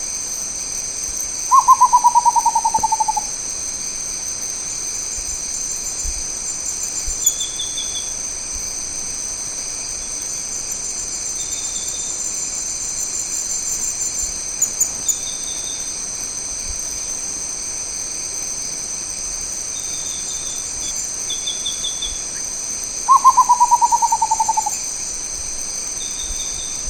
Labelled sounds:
Rufous Potoo (Nyctibius bracteatus)
- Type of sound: song
- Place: Ducke Reserve, Manaus, Amazonas, Brazil
- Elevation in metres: 70
- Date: 2016-09-25 18:00